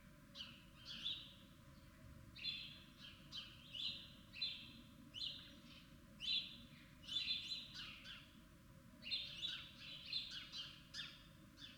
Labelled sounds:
House Sparrow (Passer domesticus)